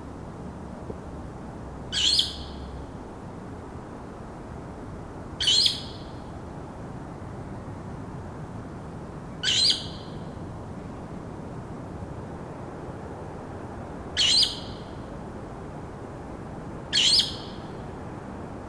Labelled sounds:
Tawny Owl (Strix aluco)
- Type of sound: begging call